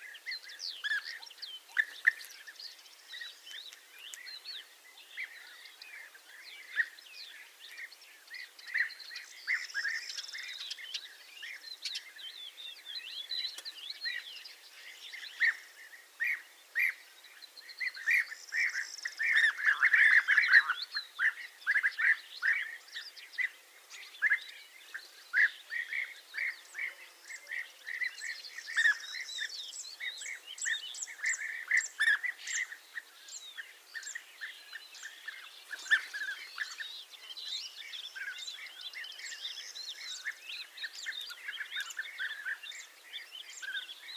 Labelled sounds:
European Bee-eater (Merops apiaster)